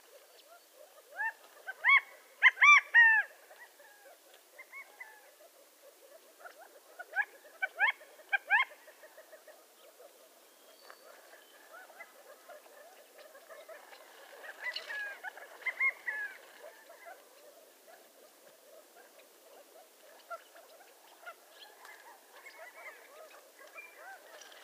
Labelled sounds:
California Quail (Callipepla californica)